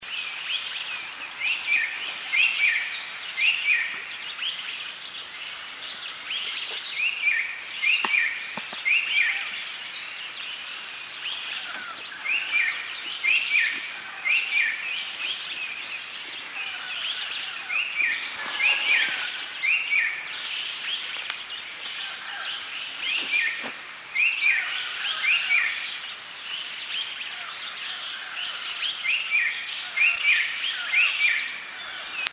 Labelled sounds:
Red-crowned Ant Tanager (Habia rubica)
- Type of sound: dawn song
- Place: Reserva Biológica de Sooretama, ES, Brazil
- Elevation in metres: 90
- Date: 1998-10-30 06:05